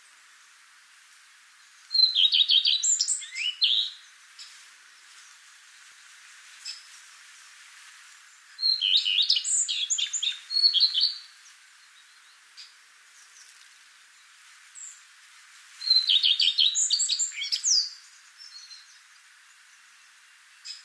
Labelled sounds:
Common Redstart (Phoenicurus phoenicurus)
- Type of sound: Song